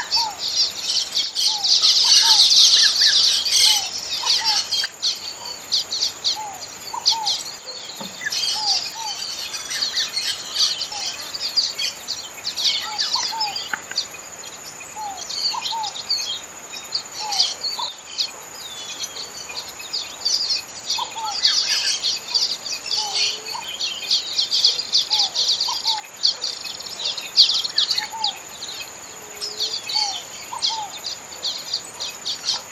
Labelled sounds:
Common Waxbill (Estrilda astrild)
- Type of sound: song